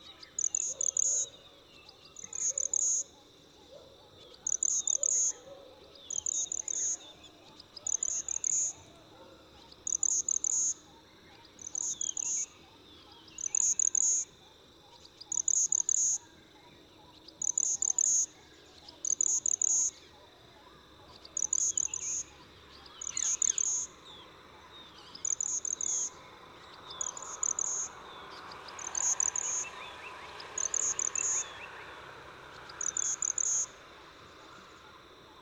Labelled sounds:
West Himalayan Bush Warbler (Locustella kashmirensis)
- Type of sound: song